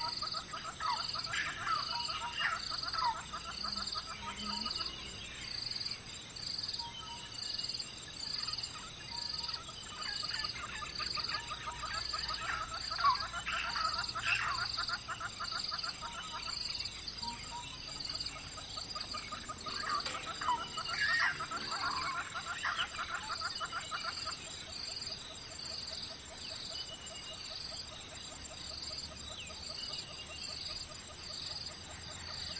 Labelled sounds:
Southern Red-billed Hornbill (Tockus rufirostris)
- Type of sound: call
- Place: Zaagkuildrift road to Kgomo-Kgomo, Gauteng, South Africa
- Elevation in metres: 1000
- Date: 2015-12-12 05:00
- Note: Bird heard calling during the dawn chorus on a farm early on a hot summer's morning